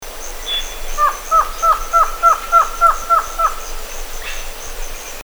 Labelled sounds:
White-shouldered Antshrike (Thamnophilus aethiops)
- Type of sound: canto
- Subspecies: punctuliger
- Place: Mutum - Transecto 6 - MD, Porto Velho-RO, Rondônia, Brazil
- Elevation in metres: 100
- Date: 2015-10-25 07:00